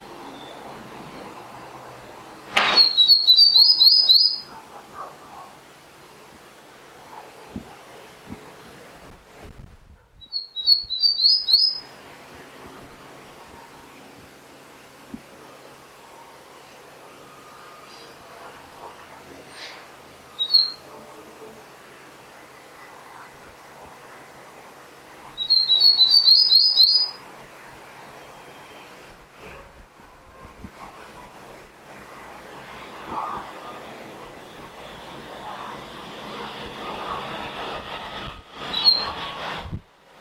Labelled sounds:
Morelet's Seedeater (Sporophila morelleti)
- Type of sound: song
- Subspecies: morelleti
- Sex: male
- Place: Tegucigalpa, Honduras
- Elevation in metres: 1000
- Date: 2015-08-05 13:30